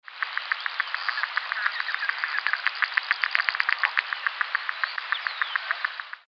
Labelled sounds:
Wren-like Rushbird (Phleocryptes melanops)
- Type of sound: song
- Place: 25 de Mayo, Buenos Aires, Argentina
- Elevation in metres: 25
- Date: 2001-10-20